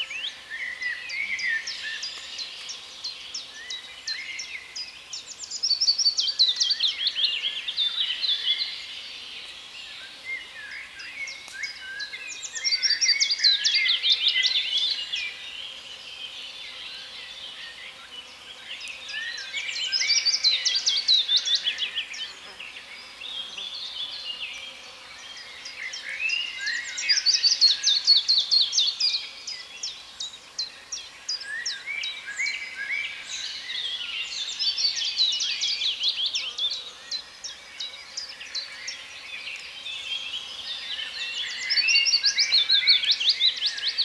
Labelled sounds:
Willow Warbler (Phylloscopus trochilus)